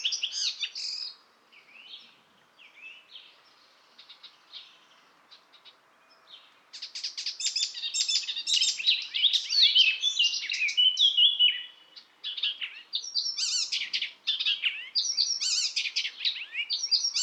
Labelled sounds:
Icterine Warbler (Hippolais icterina)
- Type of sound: song